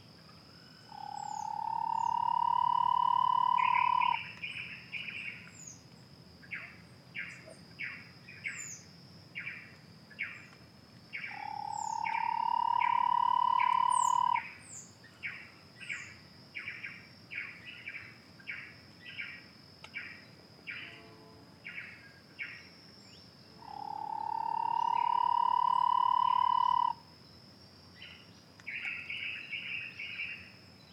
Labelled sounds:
White-breasted Tapaculo (Eleoscytalopus indigoticus)
- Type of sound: song